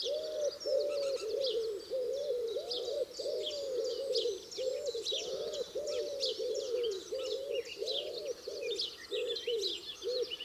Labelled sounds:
Common Wood Pigeon (Columba palumbus)
- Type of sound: song
- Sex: male
- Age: adult
- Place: Ireland, Cork, County Cork
- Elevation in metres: 160
- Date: 2020-04-26 06:30